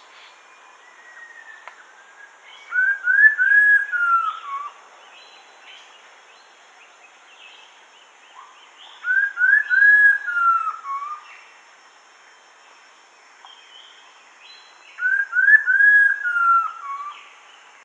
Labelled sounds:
Black-throated Wren-Babbler (Turdinus atrigularis)
- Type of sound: song